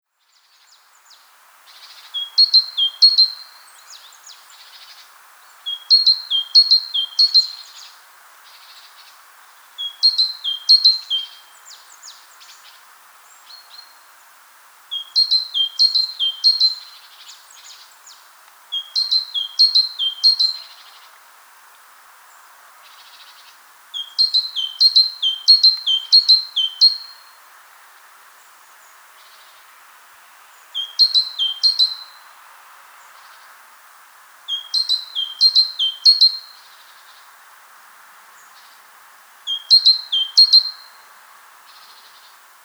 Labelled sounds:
Great Tit (Parus major)
- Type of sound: song
- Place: Naturpark Stromberg-Heuchelberg, Baden-Württemberg, Germany
- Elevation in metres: 360
- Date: 2015-01-18
- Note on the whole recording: Edge of forest. Late afternoon